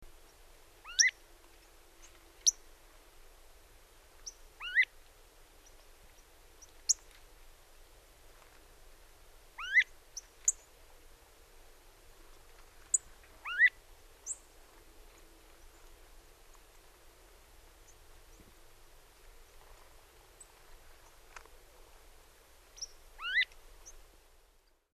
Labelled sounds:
LeConte's Thrasher (Toxostoma lecontei)
- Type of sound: call, birds calling at dusk
- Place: Corn Creek, Clark, Nevada, United States
- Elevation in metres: 900
- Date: 2013-02-11 17:44